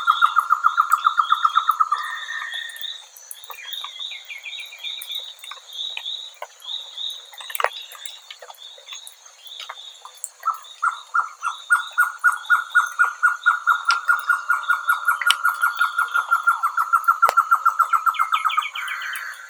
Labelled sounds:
Great Antshrike (Taraba major)